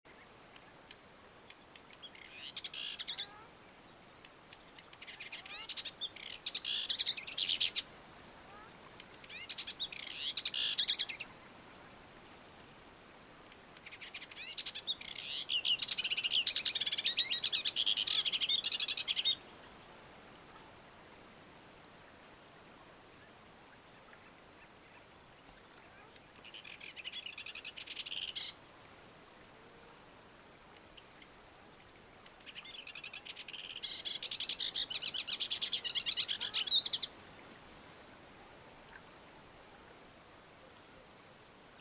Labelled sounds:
Sykes's Warbler (Iduna rama)
- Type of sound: song
- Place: Kyzylkol Lake, Kazakhstan
- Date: 2009-05-05 10:00